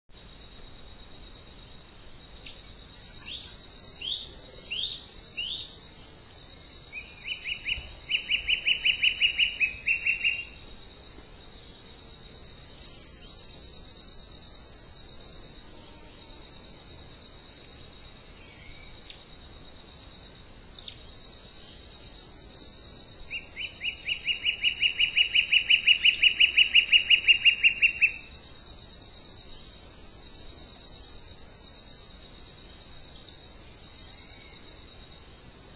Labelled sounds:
Planalto Woodcreeper (Dendrocolaptes platyrostris)
- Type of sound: song
- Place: Alrededores Paso Centurión, Cerro Largo, Brazil
- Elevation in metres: 70
- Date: 2015-02-21 07:00